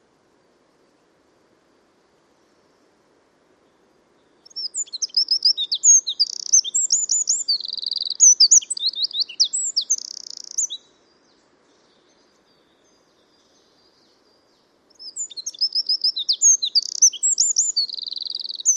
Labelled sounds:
Eurasian Wren (Troglodytes troglodytes)
- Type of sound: song